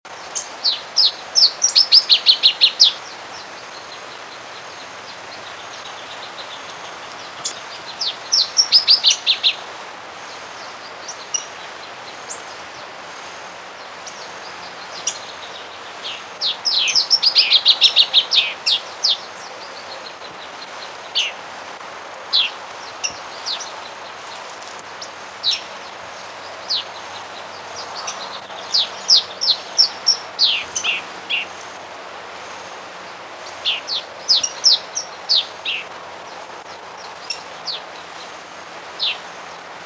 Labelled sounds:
Southern Yellowthroat (Geothlypis velata)
- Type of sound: call
- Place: Parque Estadual Mata dos Godoy, Londrina, Parana, Brazil
- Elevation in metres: 630
- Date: 2008-07-07